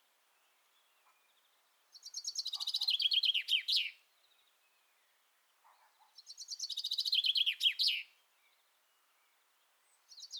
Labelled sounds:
Common Chaffinch (Fringilla coelebs)
- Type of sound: song